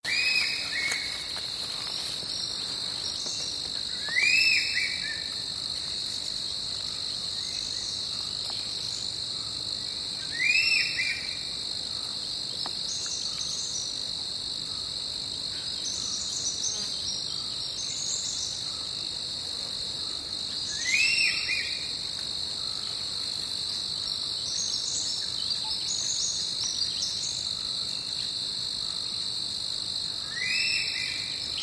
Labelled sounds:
Crested Serpent Eagle (Spilornis cheela)
- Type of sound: flight call
- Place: Dhoni Hills, Palakkad, Kerala, India
- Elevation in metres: 130
- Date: 2015-05-17 10:00